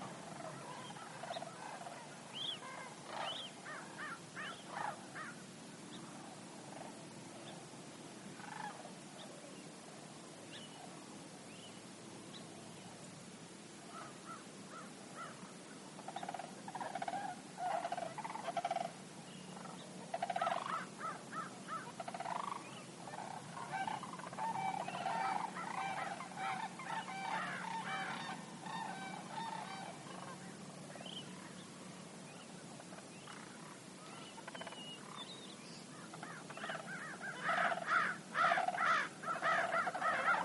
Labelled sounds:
Sandhill Crane (Antigone canadensis)
- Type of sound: call